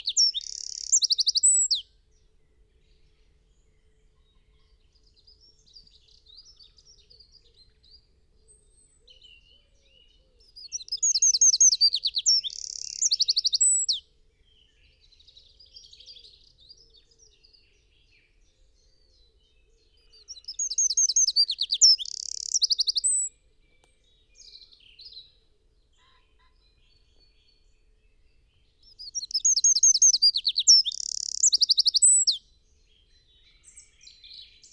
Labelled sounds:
Eurasian Wren (Troglodytes troglodytes)
- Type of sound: song